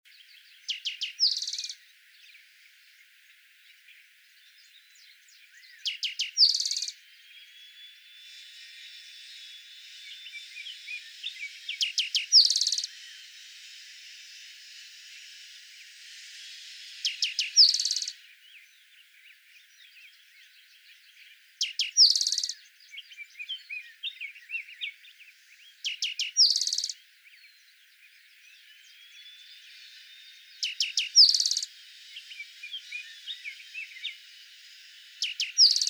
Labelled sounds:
Spotted Towhee (Pipilo maculatus)
- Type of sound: song
- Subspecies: montanus
- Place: Portal, Arizona, United States
- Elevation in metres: 1400
- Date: 2010-05-07 08:01
- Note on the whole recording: 3rd cut of this individual